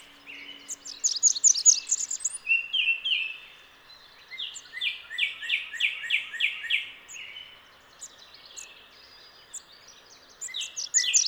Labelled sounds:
Blackburnian Warbler (Setophaga fusca)